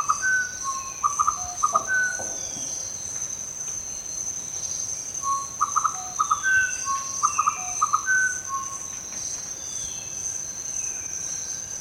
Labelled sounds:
Song Wren (Cyphorhinus phaeocephalus)
- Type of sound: song